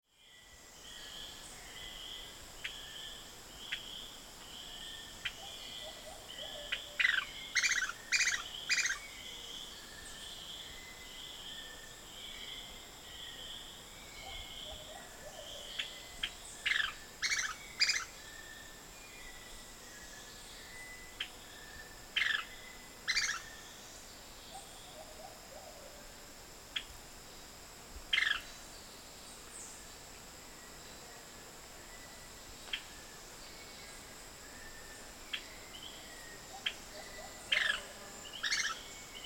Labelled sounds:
Smoky-fronted Tody-Flycatcher (Poecilotriccus fumifrons)
- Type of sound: song
- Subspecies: penardi
- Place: Mana, piste ONF Dardanelles, French Guiana
- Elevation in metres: 35
- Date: 2008-12-30